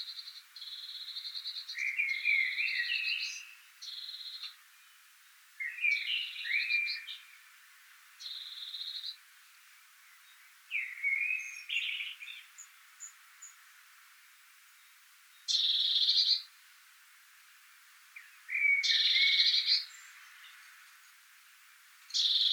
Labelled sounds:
Eurasian Blue Tit (Cyanistes caeruleus)